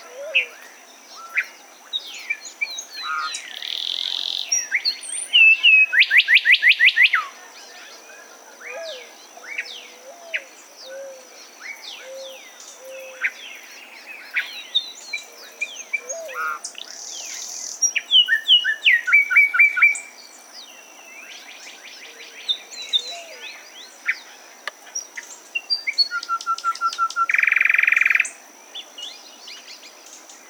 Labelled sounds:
Banded Wren (Thryophilus pleurostictus)